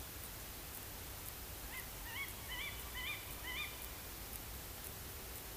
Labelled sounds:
Tawny Owl (Strix aluco)
- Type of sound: song
- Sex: female
- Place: Rebigue, Haute-Garonne, Occitanie, France
- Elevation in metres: 280
- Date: 2020-10-30 01:30